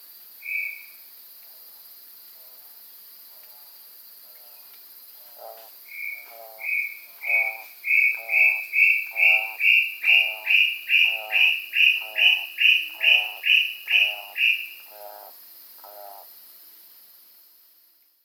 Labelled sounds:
Brown Tinamou (Crypturellus obsoletus)